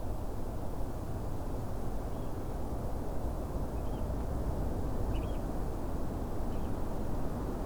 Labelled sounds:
Eurasian Oystercatcher (Haematopus ostralegus)
- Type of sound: nocturnal flight call
- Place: Great Britain (near Huddersfield), West Yorkshire, England, United Kingdom
- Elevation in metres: 150
- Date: 2021-02-23 02:30